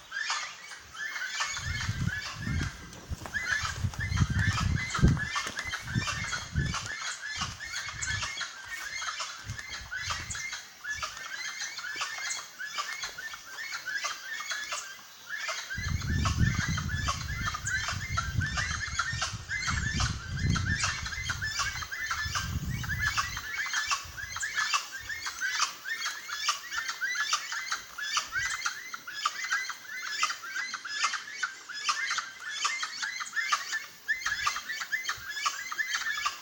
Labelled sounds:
Grey-headed Chachalaca (Ortalis cinereiceps)
- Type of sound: alarm call